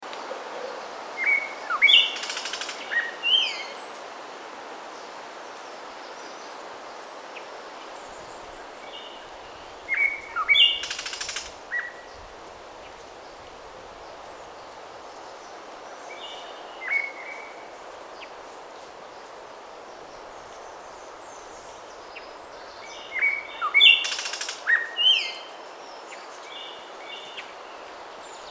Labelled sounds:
Blue Mockingbird (Melanotis caerulescens)
- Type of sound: song
- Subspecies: caerulescens
- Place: Reserva de la Chara Pinta (Tufted Jay Preserve), Sinaloa, Mexico
- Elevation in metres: 2200
- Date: 2015-04-12 10:15